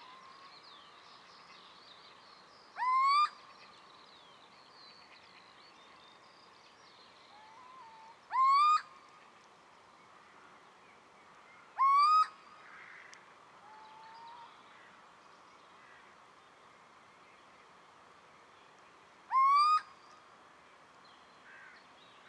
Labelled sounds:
Little Owl (Athene noctua)